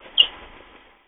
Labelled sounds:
Black-shouldered Kite (Elanus axillaris)
- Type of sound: Contact / alarm call
- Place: Pitt Town Bottoms, Australia
- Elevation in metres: 10
- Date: 2012-06-09 13:00
- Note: Single call. Bird positively identified by sight